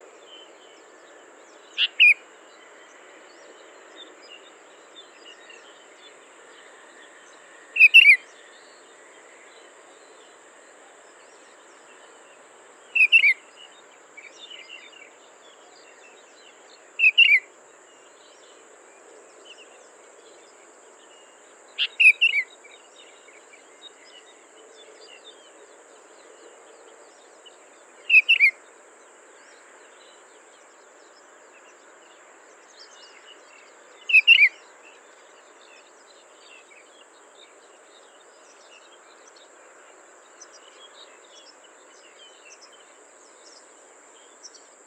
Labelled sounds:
Sooty-headed Bulbul (Pycnonotus aurigaster)
- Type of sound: call
- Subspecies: chrysorrhoides
- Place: Long Valley, New Territories, Hong Kong, China
- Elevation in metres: 20
- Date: 2001-09-26 07:00
- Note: Agricultural area. 8dB NR, 12 dB HP 1kHz